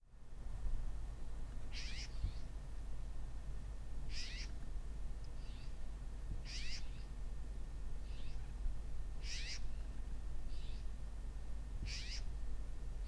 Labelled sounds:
Woodhouse's Scrub Jay (Aphelocoma woodhouseii)
- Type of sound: call
- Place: Mount Charleston, Clark, Nevada, United States
- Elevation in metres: 2300
- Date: 2013-11-17 13:30